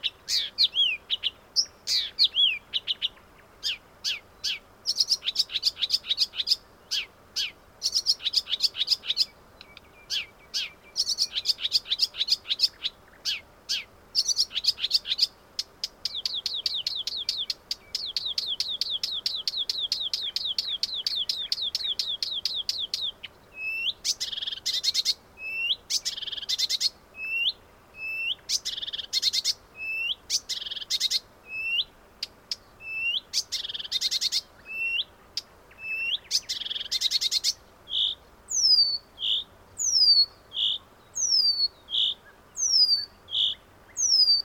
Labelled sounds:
Blyth's Reed Warbler (Acrocephalus dumetorum)
- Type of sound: song